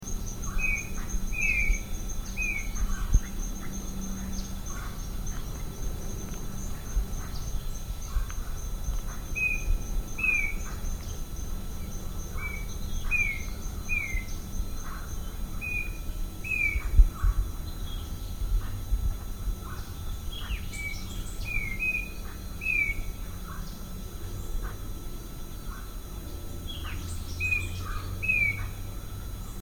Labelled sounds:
Chestnut-backed Antbird (Poliocrania exsul)
- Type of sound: call
- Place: Chiriqui, Panama
- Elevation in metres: 500
- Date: 2004-07-16 10:30